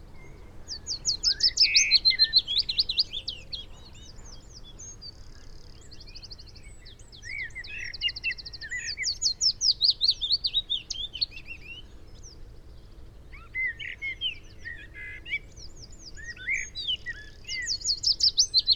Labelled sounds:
Willow Warbler (Phylloscopus trochilus)
- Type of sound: song